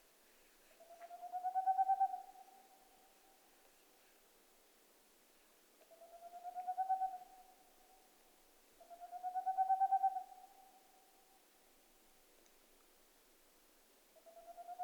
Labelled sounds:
Boreal Owl (Aegolius funereus)
- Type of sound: call, song
- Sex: female, male
- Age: adult
- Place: Stolowe Mts. NP, kłodzki, Województwo dolnośląskie, Poland
- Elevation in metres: 700
- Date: 2020-03-26 19:30
- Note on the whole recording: male hooting from the entrance hole, 1:14 female sits close, he has hidden inside and starts silent, continuous hooting, 2:10 at the moment as she enters a nest-hole he flew out